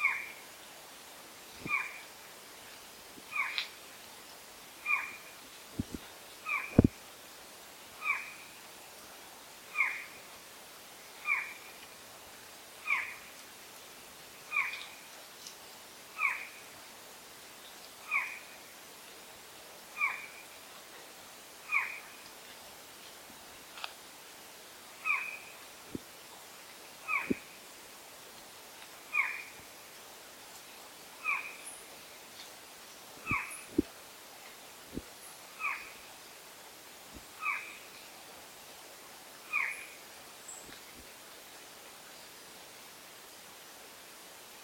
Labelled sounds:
Barred Forest Falcon (Micrastur ruficollis)
- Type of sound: call